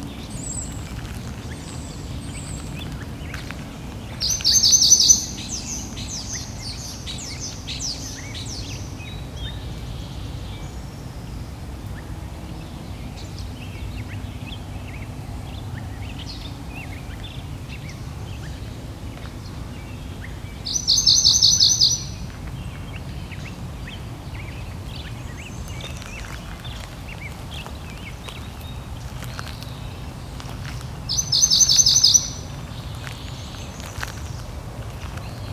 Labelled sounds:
Spotted Towhee (Pipilo maculatus)
- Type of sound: song